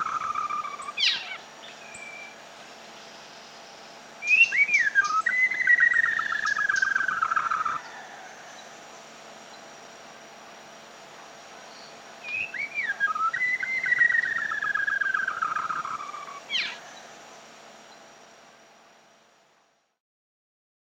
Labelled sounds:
White-browed Shama (Copsychus luzoniensis)
- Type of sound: song